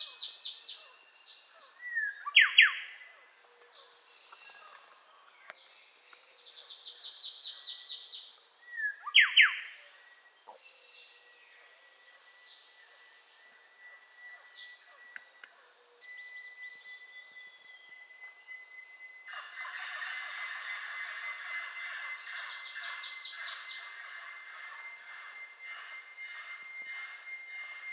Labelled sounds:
Black-throated Antbird (Myrmophylax atrothorax)